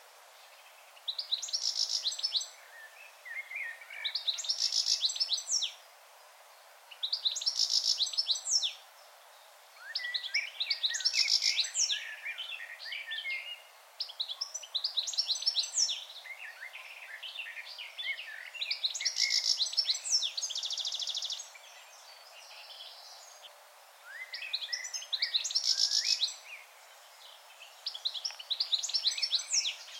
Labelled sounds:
European Goldfinch (Carduelis carduelis)
- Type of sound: song
- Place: Westbroek, De Bilt, Utrecht, Netherlands
- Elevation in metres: 0
- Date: 2018-06-19 14:47